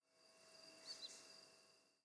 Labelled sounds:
Wood Sandpiper (Tringa glareola)
- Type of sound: nocturnal flight call
- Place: Baix Camp (near Riudecols), Tarragona, Catalunya, Spain
- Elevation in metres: 320
- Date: 2020-08-25 01:30